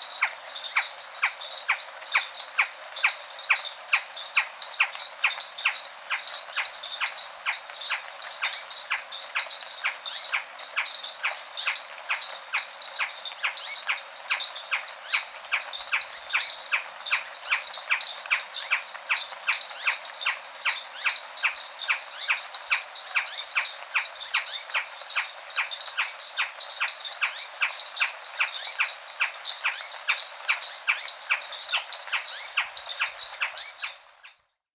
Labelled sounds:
Rufous-vented Tapaculo (Scytalopus femoralis)
- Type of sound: song